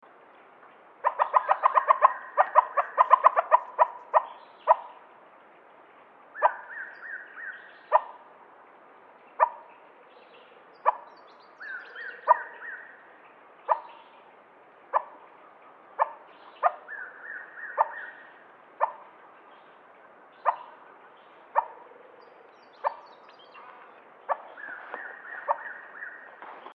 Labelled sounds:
Crested Coua (Coua cristata)
- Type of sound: call
- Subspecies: dumonti
- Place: Ampijoroa Station, Ankarafonsika NP, Mahajanga Prov., Madagascar
- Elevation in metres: 120
- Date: 2010-11-23 6:03